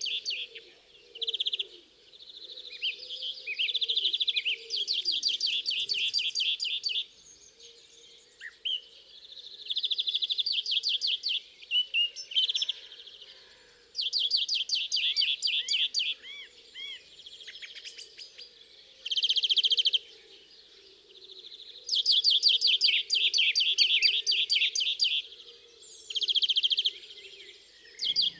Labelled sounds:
European Greenfinch (Chloris chloris)